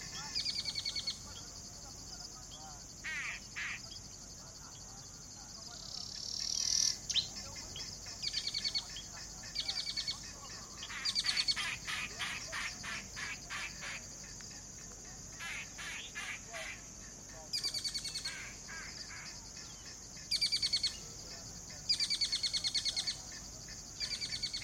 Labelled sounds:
Woodland Kingfisher (Halcyon senegalensis)
- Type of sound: call
- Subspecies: senegalensis
- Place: Lake Victoria Serena Resort, Kyadondo, Mpigi, Central Region, Uganda
- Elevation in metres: 1200
- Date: 2012-12-17 19:00